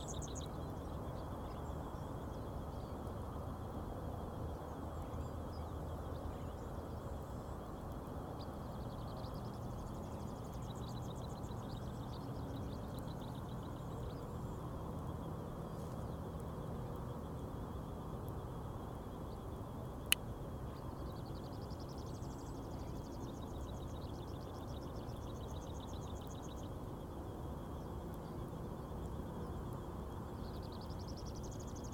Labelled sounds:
Pampas Pipit (Anthus chacoensis)
- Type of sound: song